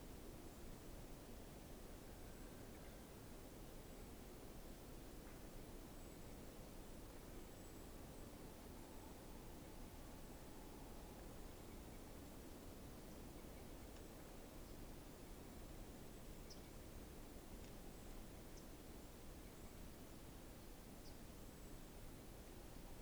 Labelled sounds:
Black Woodpecker (Dryocopus martius)